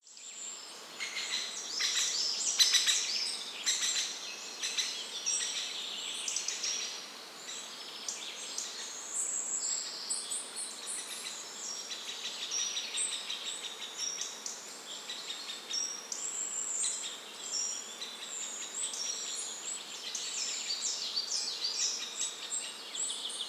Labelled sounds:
Middle Spotted Woodpecker (Dendrocoptes medius)
- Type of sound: call, flight call
- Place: Saint-Martin-Lys, Aude, Occitanie, France
- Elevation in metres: 850
- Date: 2020-07-05 07:40